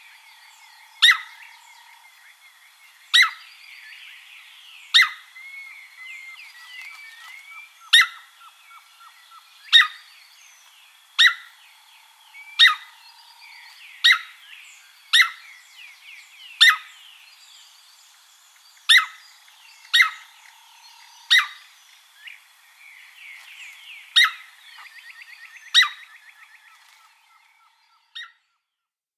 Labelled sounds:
Blue Manakin (Chiroxiphia caudata)
- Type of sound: call